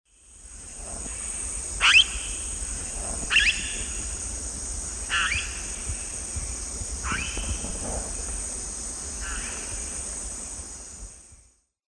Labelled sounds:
Orange-cheeked Parrot (Pyrilia barrabandi)
- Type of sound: flight call
- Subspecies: barrabandi
- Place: Orellana: 'Yuturi Lodge', s-bank Río Napo, Ecuador
- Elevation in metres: 220
- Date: 1995-06-04